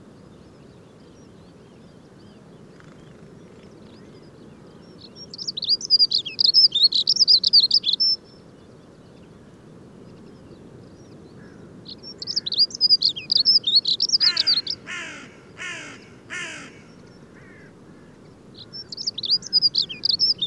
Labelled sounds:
Dunnock (Prunella modularis)
- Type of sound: song
- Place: Ballyvoge, Cork, County Cork, Ireland
- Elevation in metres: 50
- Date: 2022-04-13 08:00